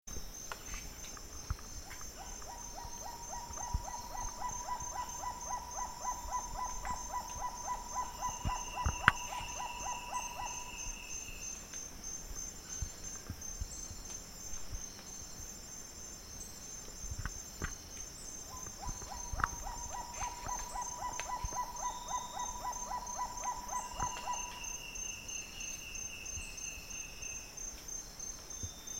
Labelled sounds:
Black-tailed Trogon (Trogon melanurus)
- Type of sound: song
- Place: RNAM--Mishana, Peru
- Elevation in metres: 110
- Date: 2013-07-22 07:30
- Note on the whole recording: Probably one of the same individuals as in XC146490 Some handling noise near beginning of cut. Part of a much longer series. Habitat: Varillal bajo humedo on pure white sands. Weather: 100% cloud cover